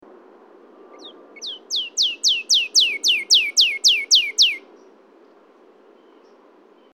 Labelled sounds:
Northern Cardinal (Cardinalis cardinalis)
- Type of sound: song
- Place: Southaven, DeSoto County, Mississippi, United States
- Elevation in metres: 110
- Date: 2016-05-05 10:00